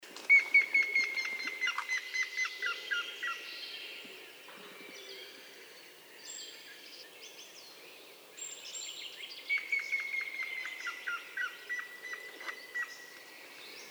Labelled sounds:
Grey-headed Woodpecker (Picus canus)
- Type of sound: song
- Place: Foncegrive, Côte-d'Or, Bourgogne-Franche-Comté, France
- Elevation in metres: 360
- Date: 2011-03-29 07:30